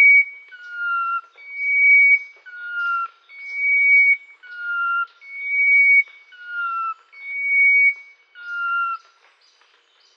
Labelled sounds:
Chestnut-breasted Wren (Cyphorhinus thoracicus)
- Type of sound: alarm call